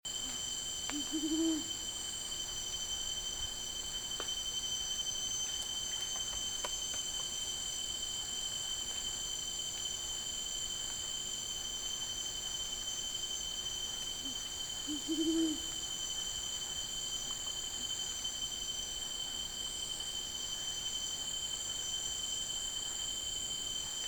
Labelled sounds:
Brown Wood Owl (Strix leptogrammica)
- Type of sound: song
- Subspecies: laotiana
- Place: Prey Srorng Community Forest, Oddar Meanchey Province, Cambodia
- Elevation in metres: 60
- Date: 2010-11-17 20:00